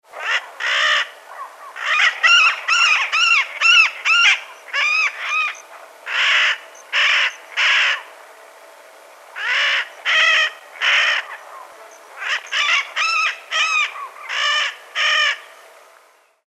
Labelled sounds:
Blue-crowned Parakeet (Thectocercus acuticaudatus)
- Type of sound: song
- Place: Kamba aka, Alto Paraguay, Paraguay
- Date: 2003-01-09